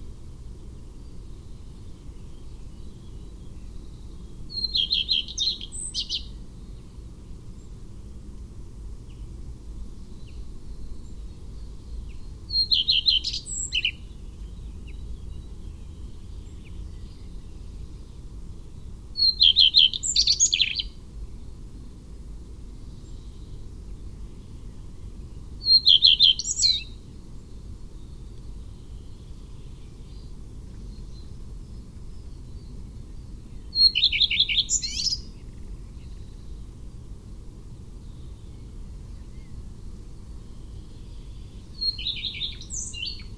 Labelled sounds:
Common Redstart (Phoenicurus phoenicurus)